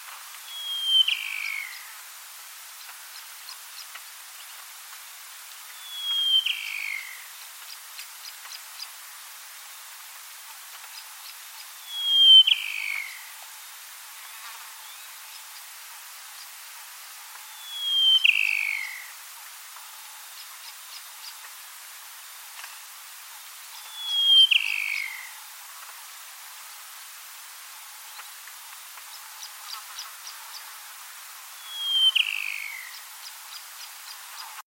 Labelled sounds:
African Rock Pipit (Anthus crenatus)
- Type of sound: call
- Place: Cradock, Stormberg District, Eastern Cape, South Africa
- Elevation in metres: 1100
- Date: 2016-04-16 17:30
- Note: Bird heard calling from a rock on a hillside in the late afternoon